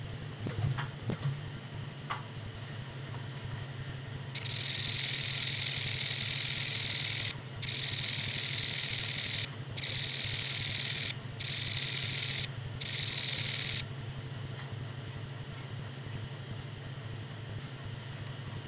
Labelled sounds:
Gavrogo Bush-cricket (Rhacocleis crypta)
- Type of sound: calling song
- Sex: male
- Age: adult
- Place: Arta, Mt. Gavrogo (21° 15' E, 39° 13' N), elev. 1600-1800 m, coll. K.-G. Heller, M. Heller, M. Volleth, location: loc_HEL03022, Greece
- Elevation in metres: 1600
- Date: 2003-09-04
- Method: studio recording
- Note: original filename: PTCR0307.wav